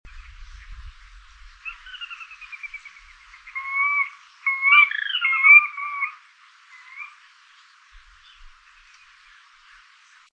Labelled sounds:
Sora (Porzana carolina)
- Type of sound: call
- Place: Phinizey Swamp, GA, United States
- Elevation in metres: 80
- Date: 2001-03-18